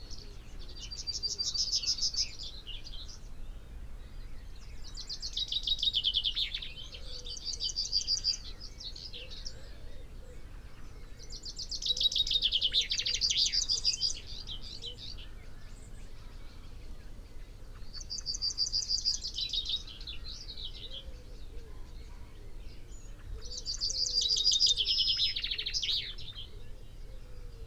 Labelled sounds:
Common Whitethroat (Curruca communis)
- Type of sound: song